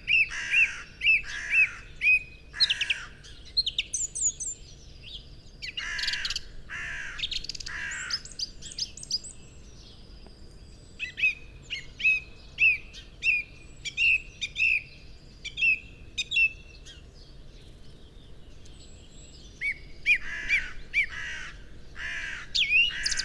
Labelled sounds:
Song Thrush (Turdus philomelos)
- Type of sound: song